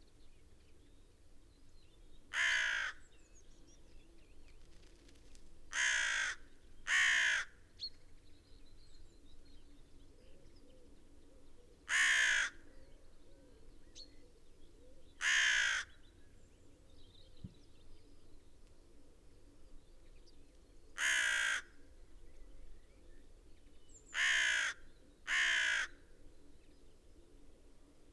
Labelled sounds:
Carrion Crow (Corvus corone)